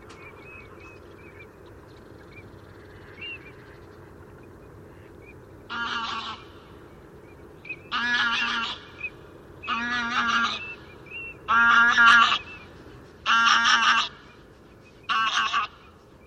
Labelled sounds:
Greylag Goose (Anser anser)